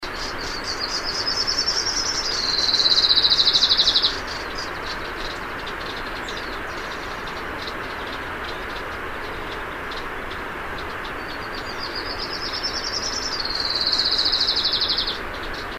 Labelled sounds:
Pale-legged Warbler (Myiothlypis signata)
- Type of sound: song
- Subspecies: signata
- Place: Acobamba 11°46'S - 74°47'W, Huancayo, Peru
- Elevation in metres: 2318
- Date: 2007-05-25